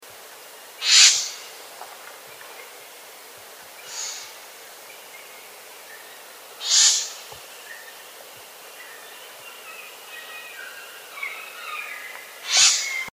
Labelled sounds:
Rufous-naped Bellbird (Aleadryas rufinucha)
- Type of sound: call
- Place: Baliem Valley, Indonesia
- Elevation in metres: 3400
- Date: 2009-07-23